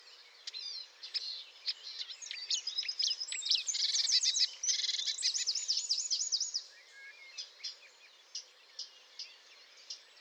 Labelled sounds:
Marsh Warbler (Acrocephalus palustris)
- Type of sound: "tek", call, mimicry/imitation, song
- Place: Gif-sur-Yvette, Essonne, Île-de-France, France
- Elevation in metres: 60
- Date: 2020-05-22 05:30